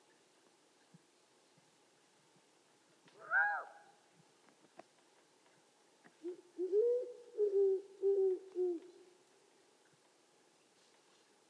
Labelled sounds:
Great Horned Owl (Bubo virginianus)